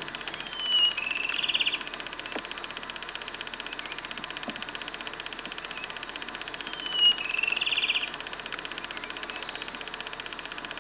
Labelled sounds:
African Rock Pipit (Anthus crenatus)
- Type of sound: song